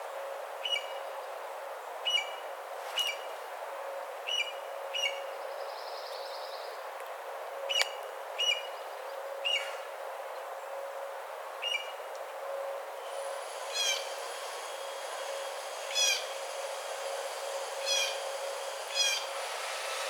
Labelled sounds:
Blue Jay (Cyanocitta cristata)
- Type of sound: call
- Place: Deep Run Preserve (near Old Bridge), Middlesex County, New Jersey, United States
- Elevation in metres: 0
- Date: 2021-03-26 08:00
- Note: Mixed hardwood/pine forest